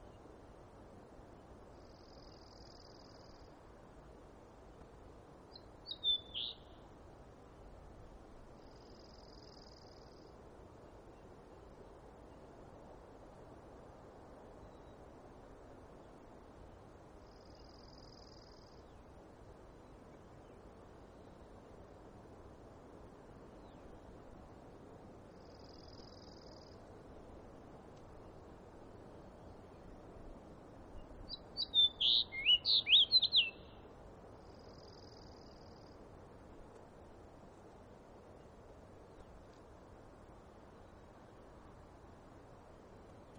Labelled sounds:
Red Fox Sparrow (Passerella iliaca)
- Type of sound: song